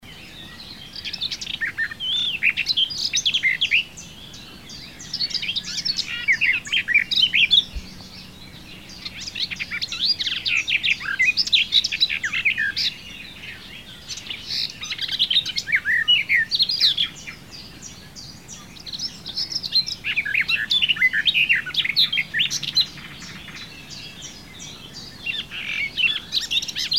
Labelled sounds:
Garden Warbler (Sylvia borin)
- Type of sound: song
- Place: Porsemosen, Denmark
- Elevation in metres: 10
- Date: 2020-05-21 08:45
- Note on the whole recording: Probably same bird as no. 560197